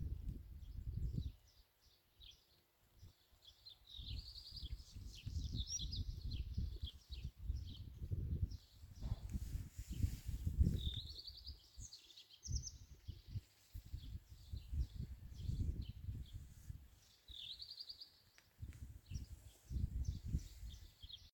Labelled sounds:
Common Redstart (Phoenicurus phoenicurus)